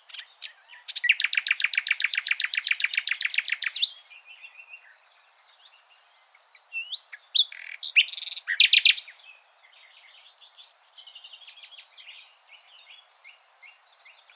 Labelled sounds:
Common Nightingale (Luscinia megarhynchos)
- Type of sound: song